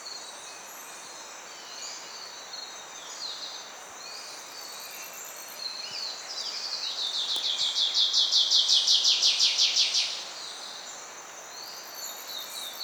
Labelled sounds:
Buff-rumped Warbler (Myiothlypis fulvicauda)
- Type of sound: song